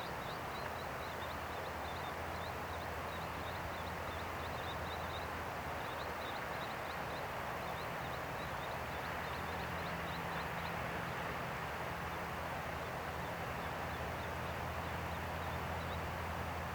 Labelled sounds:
Green Sandpiper (Tringa ochropus)